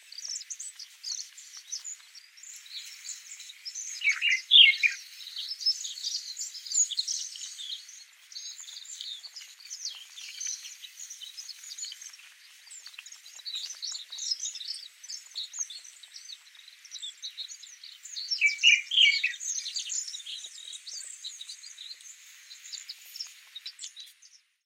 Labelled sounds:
Black-faced Bunting (Emberiza spodocephala)
- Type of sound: song